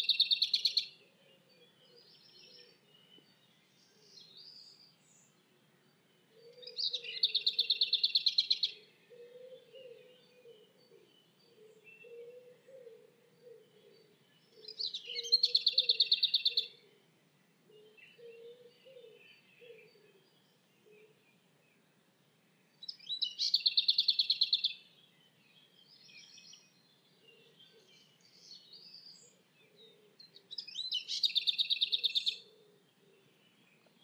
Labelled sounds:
Lesser Whitethroat (Curruca curruca)
- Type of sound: song